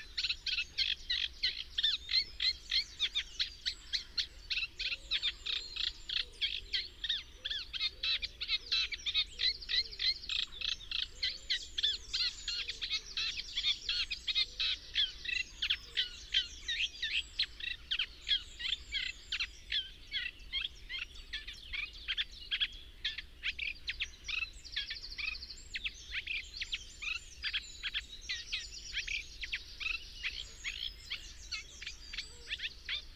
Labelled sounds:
Eurasian Reed Warbler (Acrocephalus scirpaceus)
- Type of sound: song